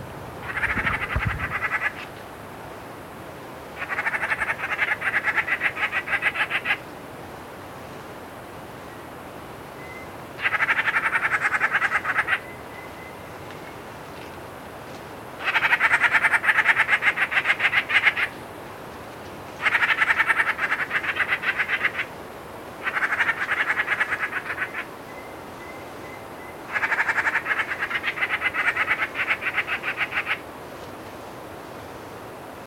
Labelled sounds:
Yellow-billed Cacique (Amblycercus holosericeus)
- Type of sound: scold